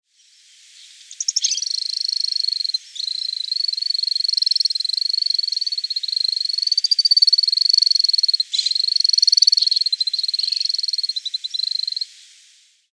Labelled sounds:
Lark-like Brushrunner (Coryphistera alaudina)
- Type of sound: song
- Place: Arroyo Falso Saladillo, San Javier, Santa Fe, Argentina
- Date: 2007-02-14